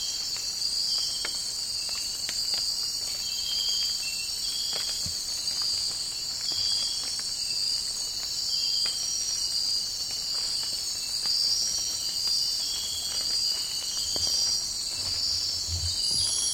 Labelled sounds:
Spectacled Owl (Pulsatrix perspicillata)